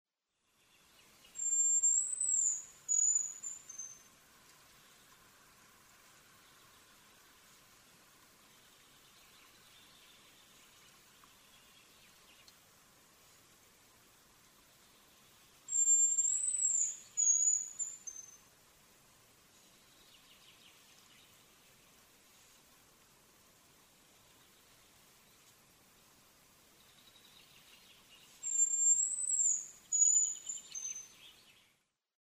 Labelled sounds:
Hazel Grouse (Tetrastes bonasia)
- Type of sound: song
- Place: Fiby Urskog, Uppland, Sweden
- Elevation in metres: 50
- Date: 2011-04-10 13:00
- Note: Same bird as XC83261. After playback